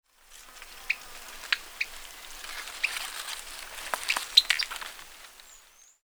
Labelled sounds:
Riverside Tyrant (Knipolegus orenocensis)
- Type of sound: chamado
- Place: Ilhas de Jaci-Paraná, Brazil
- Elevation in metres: 0
- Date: 2018-07-28 14:30